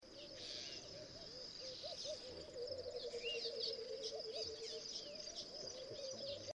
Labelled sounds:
White-browed Coucal (Centropus superciliosus)
- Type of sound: song
- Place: Alsawalimah, Sabya, Jazan Province, Saudi Arabia
- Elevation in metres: 40
- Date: 2022-08-19 11:30